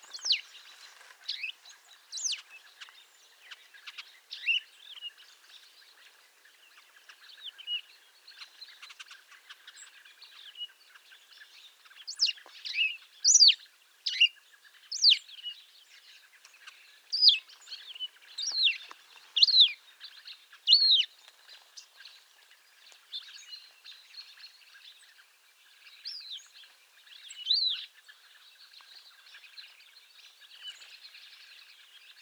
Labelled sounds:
Hutton's Vireo (Vireo huttoni)
- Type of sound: song
- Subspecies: stephensi
- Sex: male
- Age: adult
- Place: Silver Creek, Cave Creek Canyon, Cochise County, Arizona, United States
- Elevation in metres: 1500
- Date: 2022-10-31 07:58
- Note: wintering or resident bird alternating song types in an uncommon sing-song fashion; with mixed flock in junipers; did not sing for long